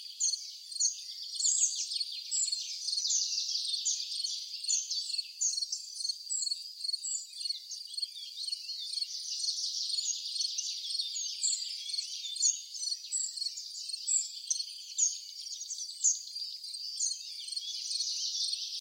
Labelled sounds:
Spotted Flycatcher (Muscicapa striata)
- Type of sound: call, song
- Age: adult
- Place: Darda, Općina Darda, Osječko-baranjska županija, Croatia
- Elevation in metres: 90
- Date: 2021-05-27 08:30